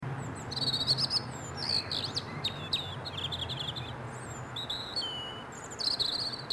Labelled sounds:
European Robin (Erithacus rubecula)
- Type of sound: song
- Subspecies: melophilus
- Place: Gillespie Park (near London), Greater London, England, United Kingdom
- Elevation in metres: 30
- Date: 2019-01-05 16:00
- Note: A bird singing near dusk